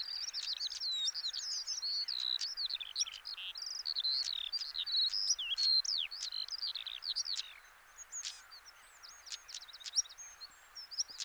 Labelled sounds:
Eurasian Skylark (Alauda arvensis)
- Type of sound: song